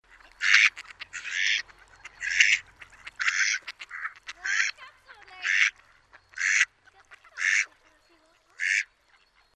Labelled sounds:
Mallard (Anas platyrhynchos)
- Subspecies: platyrhynchos
- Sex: male
- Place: Gmina Piecki (near Krutyń), mrągowski, warmińsko-mazurskie, Poland
- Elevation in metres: 130
- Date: 2016-02-15 14:00